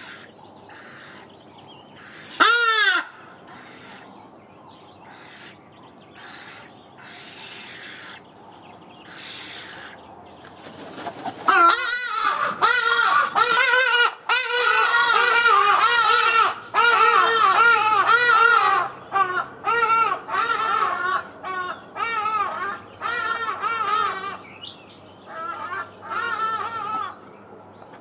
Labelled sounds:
Hadada Ibis (Bostrychia hagedash)